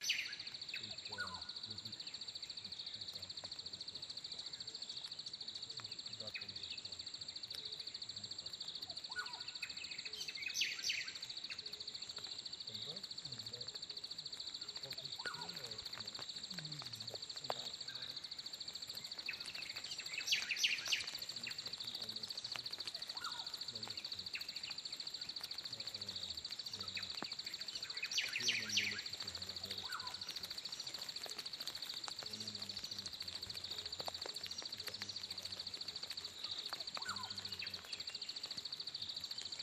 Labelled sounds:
Green-headed Oriole (Oriolus chlorocephalus)
- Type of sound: song
- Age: adult
- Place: Amani nature reserve, East Usambara, Tanga, Tanzania
- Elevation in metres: 900
- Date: 2022-11-15 8:05